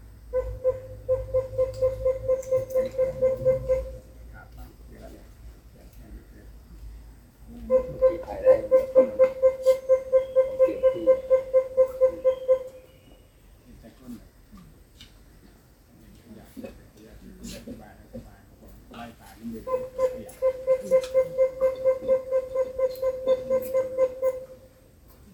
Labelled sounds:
Red-crowned Barbet (Psilopogon rafflesii)
- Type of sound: song
- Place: ป่าพรุสิรินธร (ป่าพรุโต๊ะแดง) (near Tambon Puyo), Amphoe Su-ngai Kolok, Chang Wat Narathiwat, Thailand
- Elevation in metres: 10
- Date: 2022-06-28 11:00